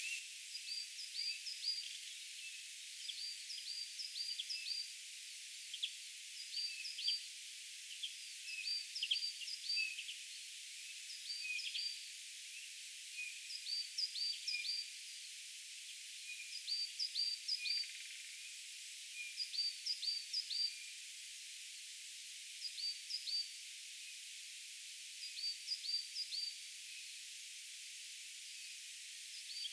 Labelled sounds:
Coal Tit (Periparus ater)
- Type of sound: song
- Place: Siebentischwald, Augsburg, Bavarian Swabia, Bavaria(katta 1), Germany
- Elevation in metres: 500
- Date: 2016-02-14 07:30